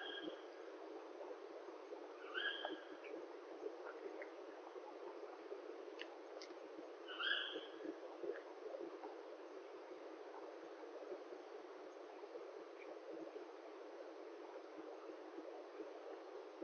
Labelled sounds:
Tawny Owl (Strix aluco)
- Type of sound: call